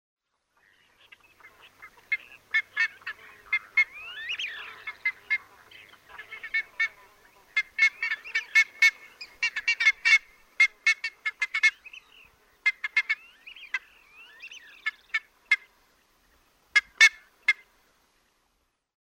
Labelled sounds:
Black-faced Ibis (Theristicus melanopis)
- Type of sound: flight call
- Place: Laguna Nimez, Calafate, Santa Cruz, Argentina., Argentina